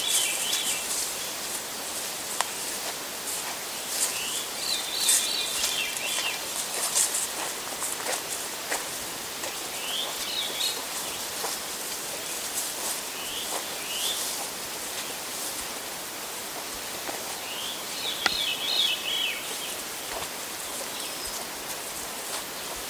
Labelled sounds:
Veery (Catharus fuscescens)
- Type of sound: song